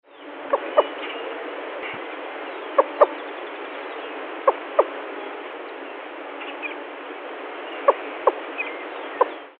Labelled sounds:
Nacunda Nighthawk (Chordeiles nacunda)
- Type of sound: alarm call, call
- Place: Estancia La Calera, Ceibas, Entre Rios, -33.24, -58.35, Argentina
- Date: 2003-12-07 12:30
- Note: Calls of one bird while performing distraction displays on the ground. Sand dunes near extensive marshes